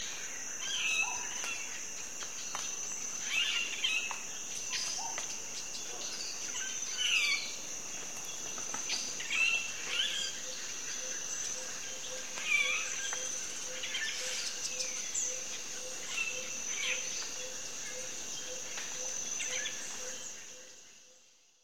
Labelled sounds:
Copper-tailed Starling (Hylopsar cupreocauda)
- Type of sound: call
- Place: Forêt classée de Yapo, Lagunes District, Ivory Coast
- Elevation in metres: 70
- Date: 2020-01-17 09:30
- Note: Same group as in XC522266